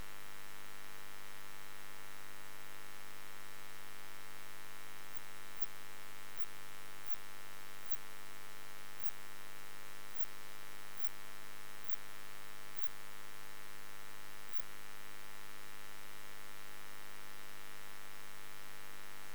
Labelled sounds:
Pink Bright Bush-cricket (Poecilimon roseoviridis)
- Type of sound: ? calling song
- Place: Burgas, Ropotamo reserve, south Black Sea coast (27° 43' E, 42° 20' N), coll. Chobanov, location:, Bulgaria
- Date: 2005-07-04